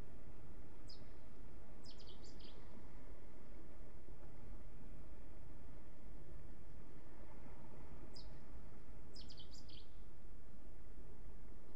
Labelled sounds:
Cetti's Warbler (Cettia cetti)
- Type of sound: song